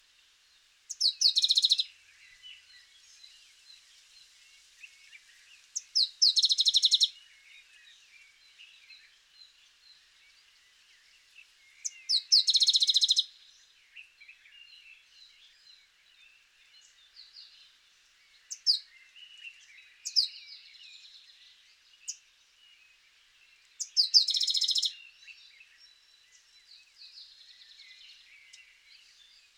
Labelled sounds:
Palestine Sunbird (Cinnyris osea)
- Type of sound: song
- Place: En Hod East (near Ein Hod), Hadera, Haifa District, Israel
- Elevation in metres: 140
- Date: 2019-04-07 06:00
- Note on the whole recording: wildtronics mono amplified Tascam DR05 audacity normalized -2db, Dawn